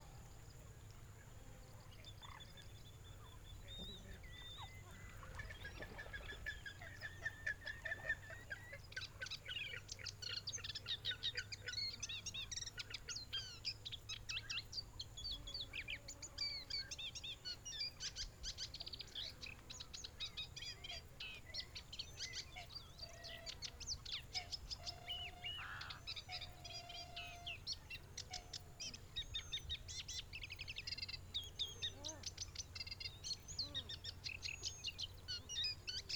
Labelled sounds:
Moustached Warbler (Acrocephalus melanopogon)
- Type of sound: song
- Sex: male
- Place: Madinatal Umran, Al-Ahsa, Eastern Province, Saudi Arabia
- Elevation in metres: 110
- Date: 2021-10-15 07:30